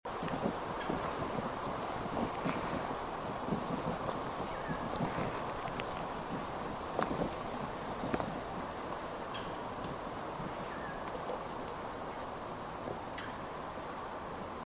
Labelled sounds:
Crinkle-collared Manucode (Manucodia chalybatus)
- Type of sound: call
- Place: Varirata National Park, National Capital District, Papua New Guinea
- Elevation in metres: 850
- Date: 2013-07-30 09:00
- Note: The usual quiet "chig" call typical of this species, given 3 times on this recording